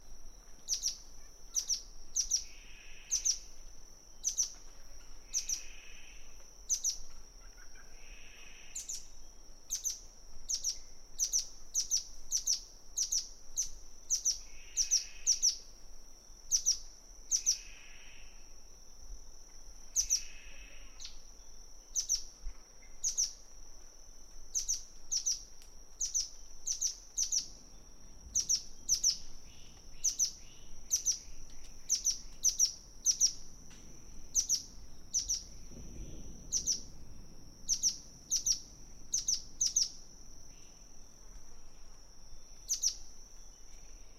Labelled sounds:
Black-faced Rufous Warbler (Bathmocercus rufus)
- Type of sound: call
- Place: Bwindi-Impenetrable National Park, Buhoma, Uganda
- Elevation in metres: 1550
- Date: 2012-05-03
- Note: Natural vocalization. Bird seen. Different individual than XC103132